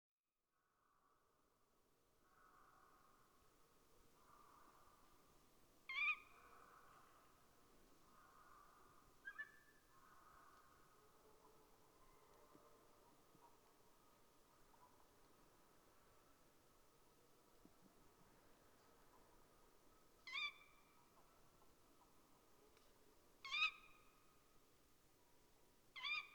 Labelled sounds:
Tawny Owl (Strix aluco)
- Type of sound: call
- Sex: female
- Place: Ryholm, Västergötland, Sweden
- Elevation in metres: 90
- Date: 2015-03-21 19:32